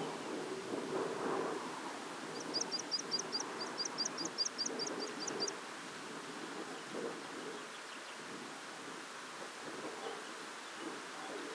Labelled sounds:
Meadow Pipit (Anthus pratensis)